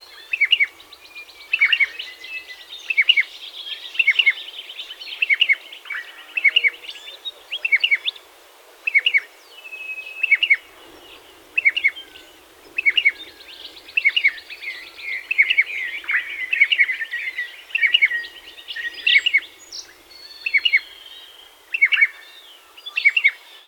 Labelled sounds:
Striated Pardalote (Pardalotus striatus)
- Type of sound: call
- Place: Bowra Station, near Cunnamulla, Queensland, Australia
- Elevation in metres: 200
- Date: 2016-09-05 08:00